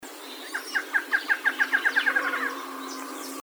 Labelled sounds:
Bar-crested Antshrike (Thamnophilus multistriatus)
- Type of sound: song
- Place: Finca Getzemani, Colombia
- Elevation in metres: 1500
- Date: 2020-09-07 09:30